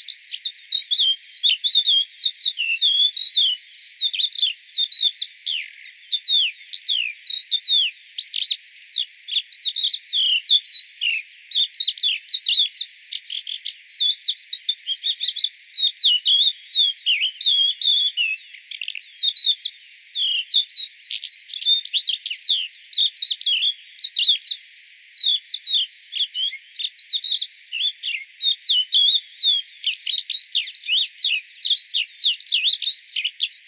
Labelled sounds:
Crested Lark (Galerida cristata)
- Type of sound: song